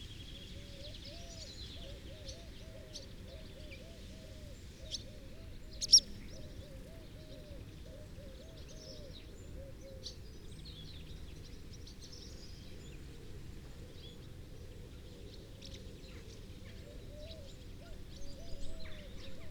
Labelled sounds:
Barn Swallow (Hirundo rustica)